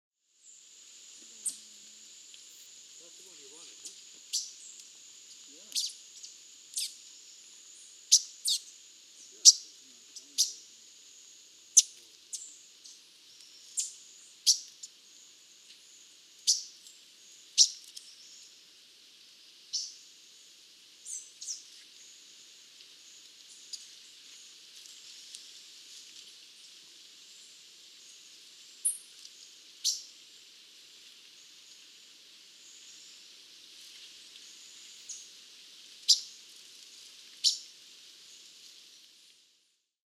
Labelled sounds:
Tawny-crested Tanager (Tachyphonus delatrii)
- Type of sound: call
- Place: Altos del Maria area, Panama
- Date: 2015-02-26 10:00